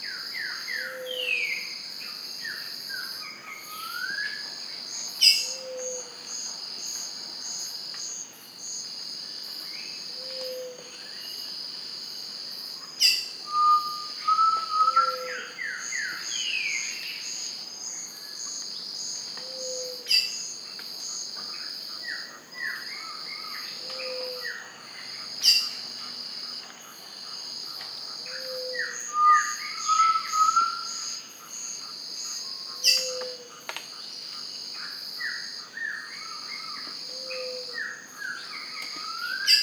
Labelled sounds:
Undulated Tinamou (Crypturellus undulatus)
- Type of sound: song